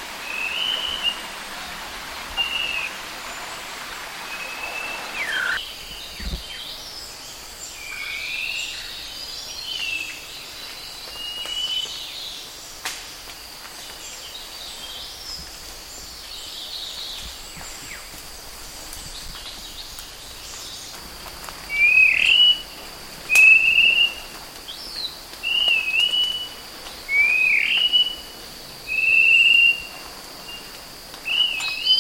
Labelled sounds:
Great Shortwing (Heinrichia calligyna)
- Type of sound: song